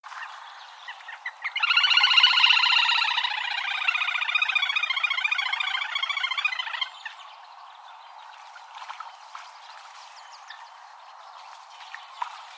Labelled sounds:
Little Grebe (Tachybaptus ruficollis)
- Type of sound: song
- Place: Niederriedstausee, Bern, Switzerland
- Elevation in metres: 460
- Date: 2017-02-20 08:20